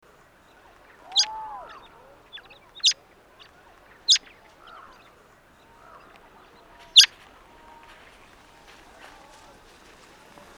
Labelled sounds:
White-billed Starling (Onychognathus albirostris)
- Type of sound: call
- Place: Portuguese Bridge, Debre Libanos, Ethiopia
- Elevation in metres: 3100
- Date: 2014-12-19 17:30
- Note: natural vocalization; calls from a male bird flying by at eye-level at the edge of a large canyon with slopes covered in short, dense brush